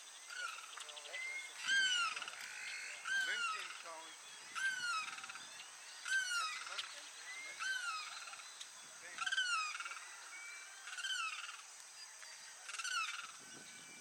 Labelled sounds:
Limpkin (Aramus guarauna)
- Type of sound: call
- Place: Muelle San Miguelito (near San Miguelito), Departamento de Río San Juan, Nicaragua
- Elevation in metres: 30
- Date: 2017-03-09 06:00